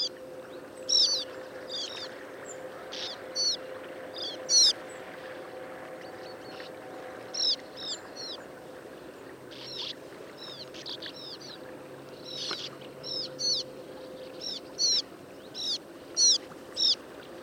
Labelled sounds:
Sand Martin (Riparia riparia)
- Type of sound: flight call